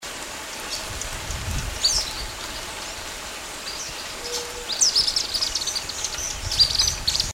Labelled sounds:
Short-tailed Swift (Chaetura brachyura)
- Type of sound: flight call, song
- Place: Puerto Lopez, Meta, Colombia
- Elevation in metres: 170
- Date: 2013-03-02 07:30
- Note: No lo creía, Fue una observación increible de este furnarido en una zona muy distante de donde ha sido previamente registrado